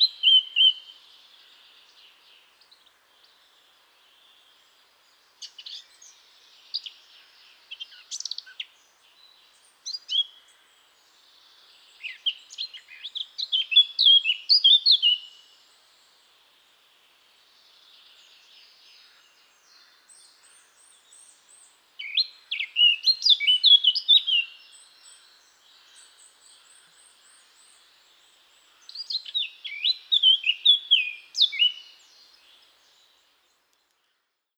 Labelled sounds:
Eurasian Blackcap (Sylvia atricapilla)
- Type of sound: song